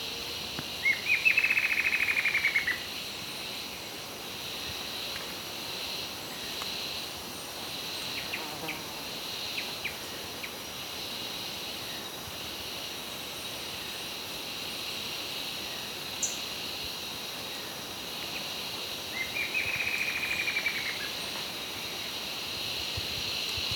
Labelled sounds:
Ash-throated Antwren (Herpsilochmus parkeri)
- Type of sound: call, song
- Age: adult
- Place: Quebrada Mishquiyacu, Moyobamba, San Martin, Peru
- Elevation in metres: 1100
- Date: 2013-08-08 12:00